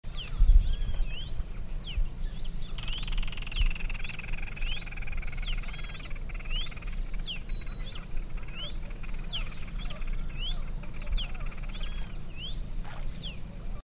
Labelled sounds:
Red-capped Cardinal (Paroaria gularis)
- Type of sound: song
- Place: Maynas, Loreto, Peru
- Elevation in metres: 80
- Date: 2016-08-09 06:30
- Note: Se grabó a la especie sin uso de playback, en un bosque al borde del río Nanay, cerca al puerto de bellavista Nanay. Tambien se pudo grabar a Laterallus exilis. El dia estaba soleado